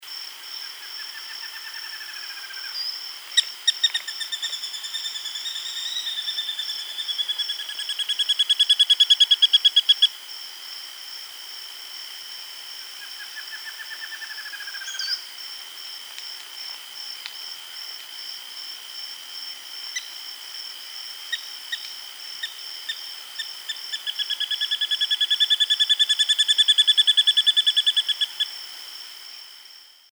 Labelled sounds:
Red-stained Woodpecker (Veniliornis affinis)
- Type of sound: song
- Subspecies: affinis
- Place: RPPN Serra Bonita, Camacan, BA, Brazil
- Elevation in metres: 650
- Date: 1999-04-30 07:45
- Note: Scrub on edge of secondary humid forest. Two birds, joined by third. After playback